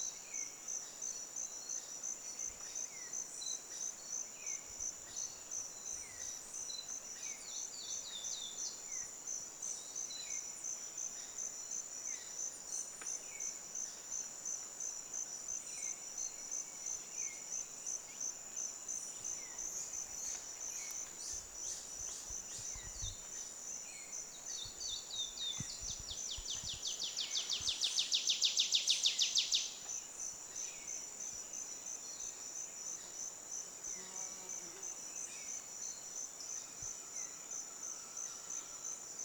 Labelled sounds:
Buff-rumped Warbler (Myiothlypis fulvicauda)
- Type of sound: song